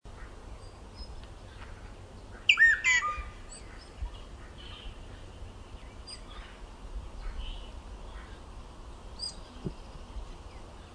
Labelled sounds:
Solitary Cacique (Cacicus solitarius)
- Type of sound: call, song
- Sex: female, male
- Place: Parque Nacional El Palmar, Colón, Entre Ríos, Argentina
- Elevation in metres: 30
- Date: 1984-08-18 08:30
- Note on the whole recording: Songs of a male cacique in riparian forest along the Río Uruguay. The calls probably belongs to a female. The nest was found later